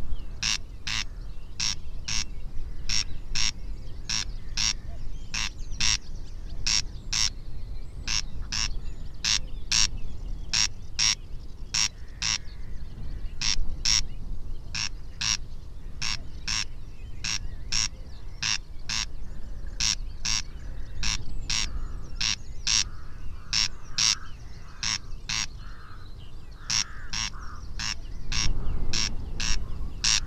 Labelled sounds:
Corn Crake (Crex crex)
- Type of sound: song